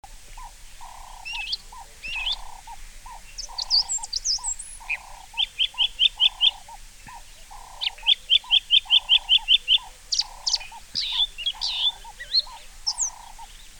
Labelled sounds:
Kalahari Scrub Robin (Cercotrichas paena)
- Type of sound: song
- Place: Kalahari Anib Lodge area, Namibia
- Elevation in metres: 1208
- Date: 2013-10-27 08:04
- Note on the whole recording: Slight filtering because of car traffic in bg. General area arid semi-desert with scattered acacia shrub